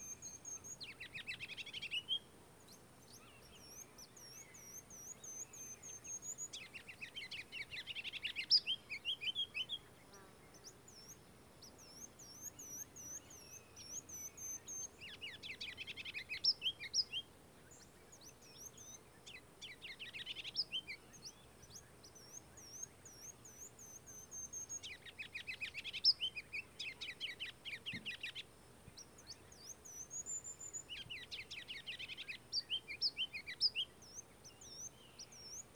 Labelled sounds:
Ruby-crowned Kinglet (Corthylio calendula)